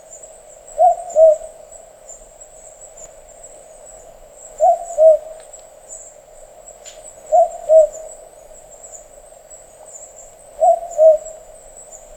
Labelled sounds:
Australian Boobook (Ninox boobook)
- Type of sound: call